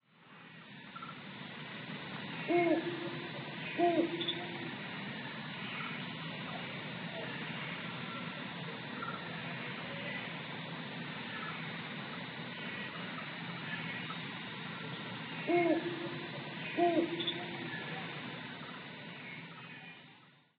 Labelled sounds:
Barred Eagle-Owl (Bubo sumatranus)
- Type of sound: call
- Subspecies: tenuifasciatus
- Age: adult
- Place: Tawau Bukit Andrassy, Sabah, Malaysia
- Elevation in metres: 650
- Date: 2023-09-18 16:00